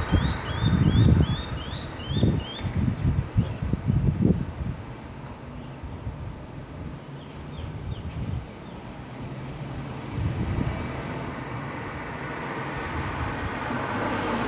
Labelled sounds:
Common Myna (Acridotheres tristis)